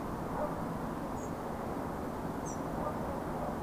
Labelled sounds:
European Robin (Erithacus rubecula)
- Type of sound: nocturnal flight call
- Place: Arrondissement de Montpellier (near Saint-Aunès), Hérault, Occitanie, France
- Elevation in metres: 60
- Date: 2021-10-16 22:30